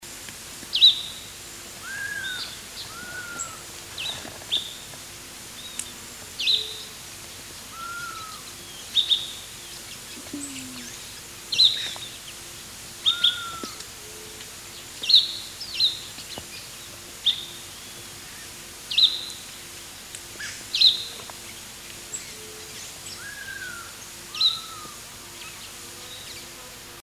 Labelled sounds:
Thick-billed Euphonia (Euphonia laniirostris)
- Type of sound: call, song
- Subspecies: hypoxantha
- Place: El Oro: El Cubo, Arenillas Ecological Reserve, Ecuador
- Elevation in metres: 30
- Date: 2002-08-03 15:30